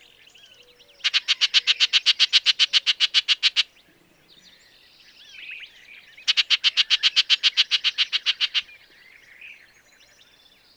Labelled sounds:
Bullock's Oriole (Icterus bullockii)